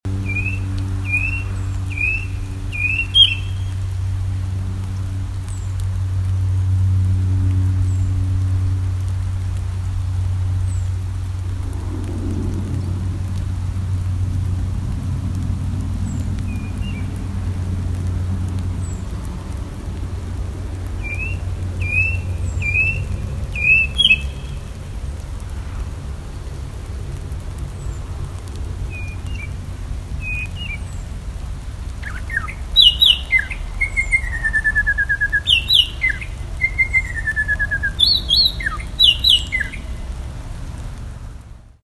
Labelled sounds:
Spotted Palm Thrush (Cichladusa guttata)
- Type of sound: song
- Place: Arumeru, Arusha Region, Tanzania
- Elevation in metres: 1400
- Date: 2017-11-02 08:00
- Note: Amplified in Audacity, no other alterations to file except conversion from M4A to MP3. Bird near ground in thick cover. Habitat is degraded range with acacia, succulents, cacti and other "dry country" scrub forest. Raining. A second individual can be heard responding at some distance. Recorded on iphone SE with no additional microphone